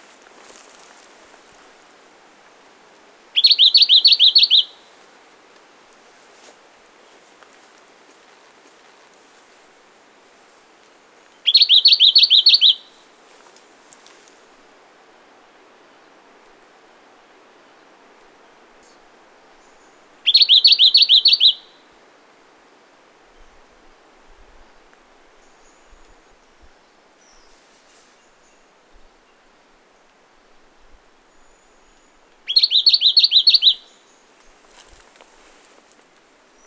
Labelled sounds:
Rufous-throated Wren-Babbler (Spelaeornis caudatus)
- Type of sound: song